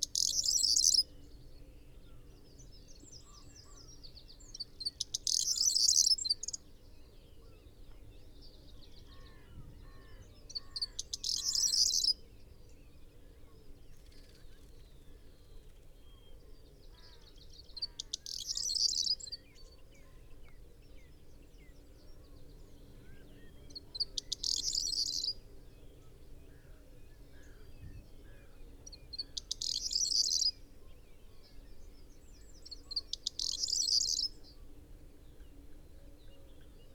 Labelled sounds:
Corn Bunting (Emberiza calandra)
- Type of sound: song